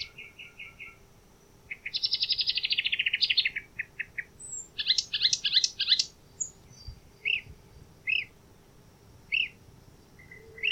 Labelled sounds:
Marsh Warbler (Acrocephalus palustris)
- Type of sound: song